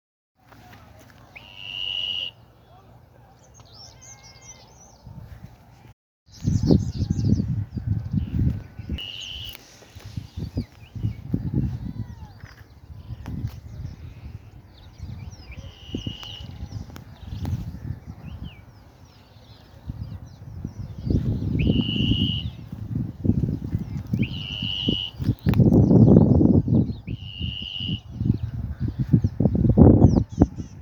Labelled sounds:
Brubru (Nilaus afer)
- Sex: male
- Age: adult
- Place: oldonyosambu, Arusha Region, Tanzania
- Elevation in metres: 1800
- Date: 2020-11-14 10:00